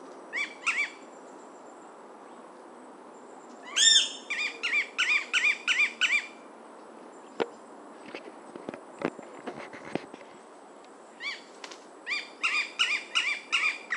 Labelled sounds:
Banded Woodpecker (Chrysophlegma miniaceum)
- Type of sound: call